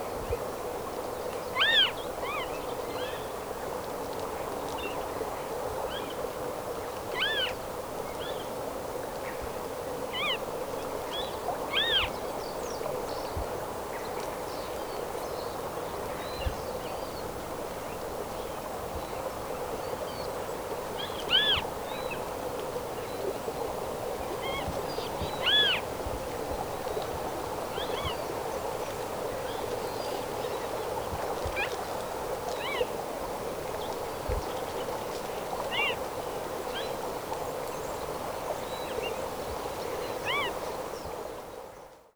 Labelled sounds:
Western Marsh Harrier (Circus aeruginosus)